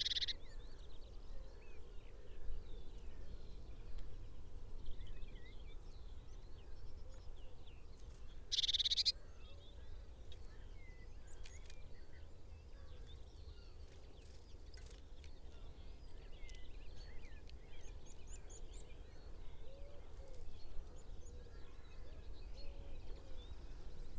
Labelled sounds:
Great Tit (Parus major)